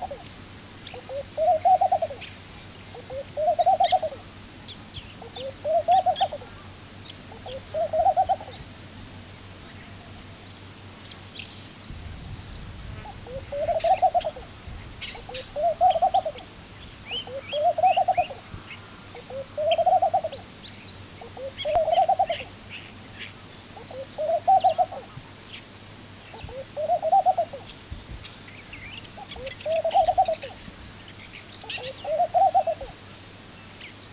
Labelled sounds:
Laughing Dove (Spilopelia senegalensis)
- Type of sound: song